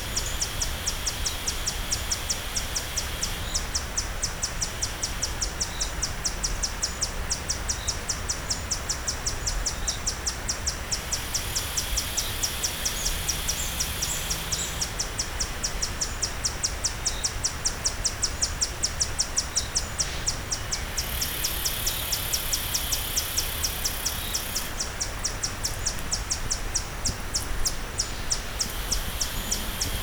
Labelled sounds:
Rufous-tailed Hummingbird (Amazilia tzacatl)
- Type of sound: song